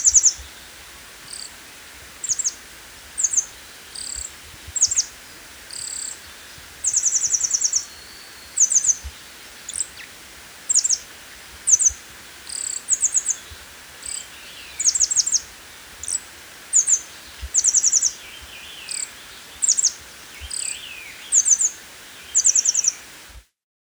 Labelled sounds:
Lemon-rumped Warbler (Phylloscopus chloronotus)
- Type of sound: song